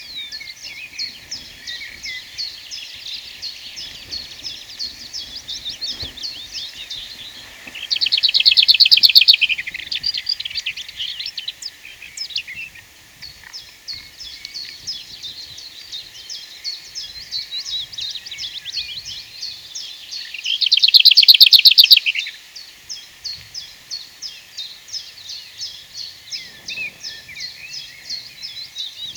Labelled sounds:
Lesser Whitethroat (Curruca curruca)
- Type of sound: song